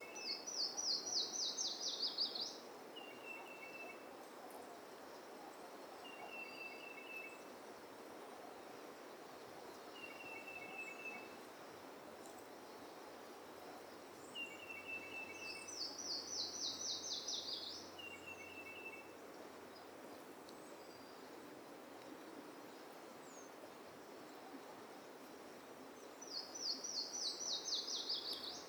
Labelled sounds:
Yellow-throated Warbler (Setophaga dominica)
- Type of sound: song
- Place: North Carolina (near Durham), Durham County, North Carolina, United States
- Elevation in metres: 90
- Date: 2017-04-10 10:30